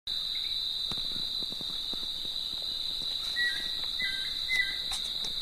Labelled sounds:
White-bellied Antpitta (Grallaria hypoleuca)
- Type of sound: song
- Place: El Talisman, San Vicente, Yariguies, Santander, Colombia
- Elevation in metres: 2000